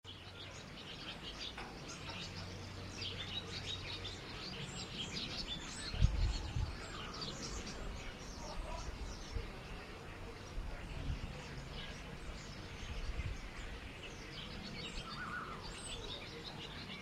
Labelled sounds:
Barn Swallow (Hirundo rustica)
- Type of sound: song
- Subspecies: rustica
- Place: Toky, Pidvolochys'kyi district, Ternopil's'ka oblast, Ukraine
- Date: 2013-07-09